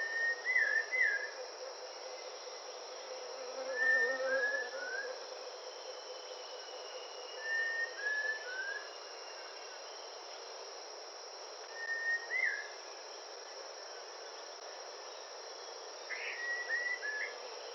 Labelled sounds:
Rufous-tailed Shama (Copsychus pyrropygus)
- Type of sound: song